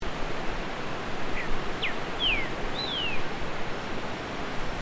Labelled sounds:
Streaked Saltator (Saltator striatipectus)
- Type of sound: song
- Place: Santa Fé de Antioquia, Antioquia, Colombia
- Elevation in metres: 700
- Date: 2017-06-23 14:30
- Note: Sure same male as XC433562, but some minutes later